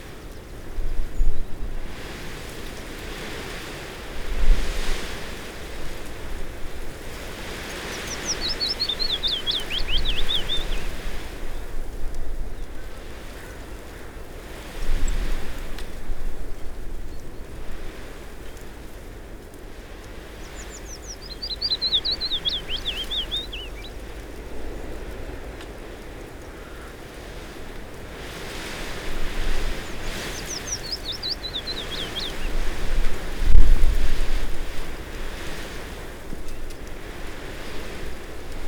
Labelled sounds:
Willow Warbler (Phylloscopus trochilus)
- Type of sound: song